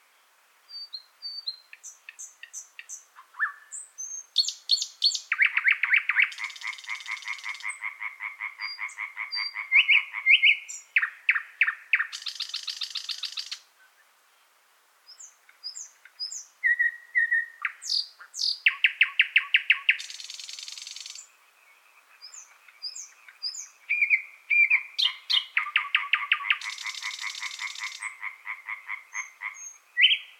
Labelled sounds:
Thrush Nightingale (Luscinia luscinia)
- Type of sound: song
- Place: Puławy (near Dęblin), Powiat rycki, Lubelskie, Poland
- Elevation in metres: 110
- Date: 2021-05-21 22:45
- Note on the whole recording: Hyla arborea in background